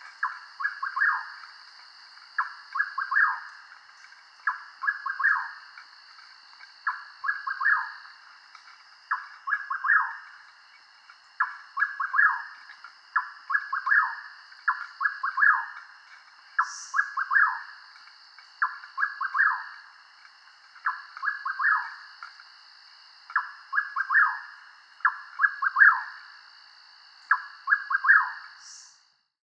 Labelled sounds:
Rufous Nightjar (Antrostomus rufus)
- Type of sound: song